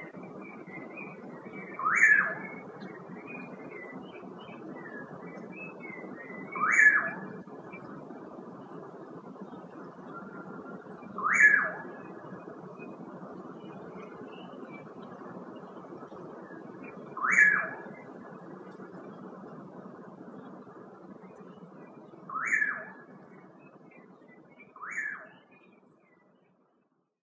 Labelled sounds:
Pauraque (Nyctidromus albicollis)
- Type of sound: call